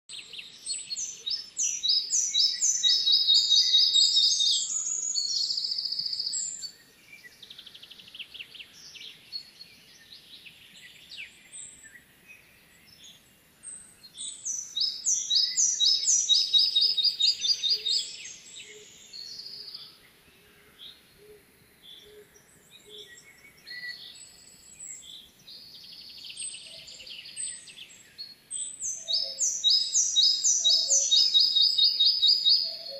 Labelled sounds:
Red-breasted Flycatcher (Ficedula parva)
- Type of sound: song
- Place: Oder-Spree (near Schlaubetal), Brandenburg, Germany
- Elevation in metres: 90
- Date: 2016-06-04 06:17